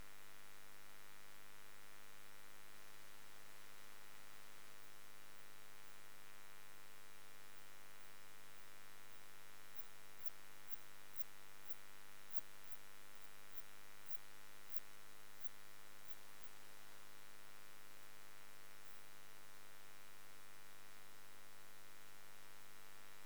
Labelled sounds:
Pink Bright Bush-cricket (Poecilimon roseoviridis)
- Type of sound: calling song
- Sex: male
- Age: adult
- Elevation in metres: 350
- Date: 2005-07-04
- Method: studio recording
- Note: original filename: PORV0507b_250.wav, 3 specimens together; POMM0507a und POMM0507b durch 50 s- Pause getrennt (gelöscht)